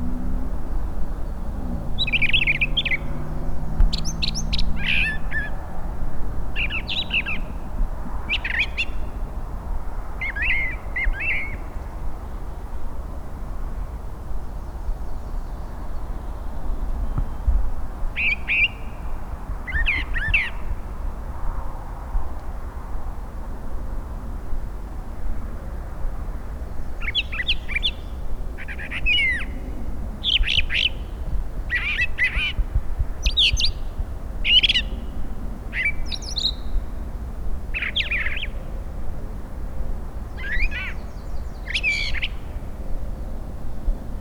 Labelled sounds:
Brown Thrasher (Toxostoma rufum)
- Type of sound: song